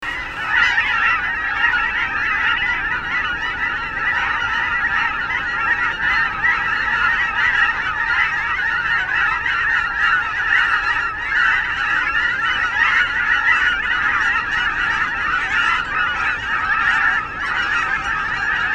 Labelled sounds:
Cackling Goose (Branta hutchinsii)
- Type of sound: call
- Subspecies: leucopareia
- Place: Humboldt Bay National Wildlife Refuge, Humboldt Co., California, United States
- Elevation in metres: 0
- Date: 2009-01-15 09:30
- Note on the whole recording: natural vocalization; calls from a flock of several hundred birds flying over mixed fields and wetlands